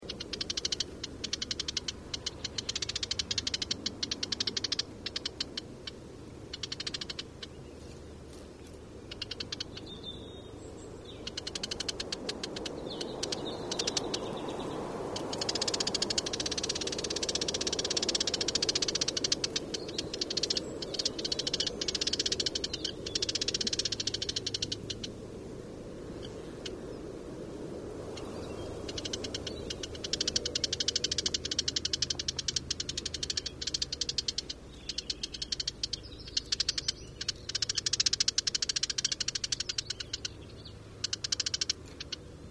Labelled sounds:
Subalpine Warbler (Sylvia cantillans)
- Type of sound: alarm call, call
- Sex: male
- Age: adult
- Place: Margalef, El Priorat, Catalunya, Spain
- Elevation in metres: 400
- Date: 2021-06-12 20:00
- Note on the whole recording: Very soft calls at: 0:26, 0:55